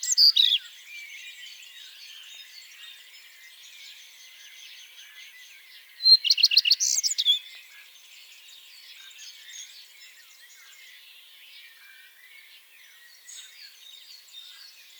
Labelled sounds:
Common Redstart (Phoenicurus phoenicurus)
- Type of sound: song